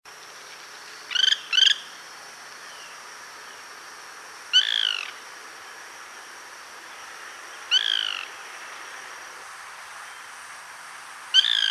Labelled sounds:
White Woodpecker (Melanerpes candidus)
- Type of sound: call, flight call
- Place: Rio Paraíba do Sul, Jacareí, São Paulo, Brazil
- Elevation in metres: 560
- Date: 2007-05-18 11:40
- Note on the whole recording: DCB 580-6